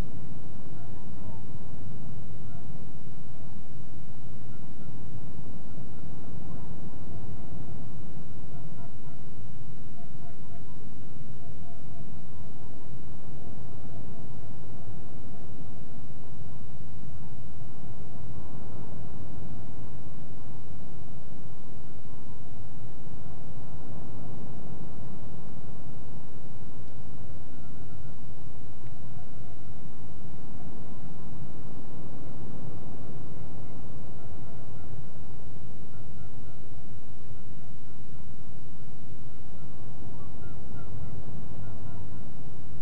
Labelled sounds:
Whooper Swan (Cygnus cygnus)
- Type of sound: nocturnal flight call